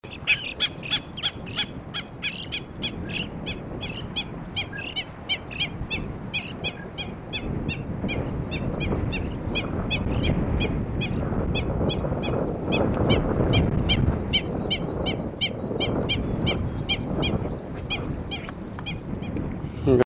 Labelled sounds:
White-backed Stilt (Himantopus melanurus)
- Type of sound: call
- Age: adult
- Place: Trilha do Talha-Mar, PARNA Lagoa do Peixe, Tavares, Rio Grande do Sul, Brazil
- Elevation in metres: 0
- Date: 2019-11-21 07:00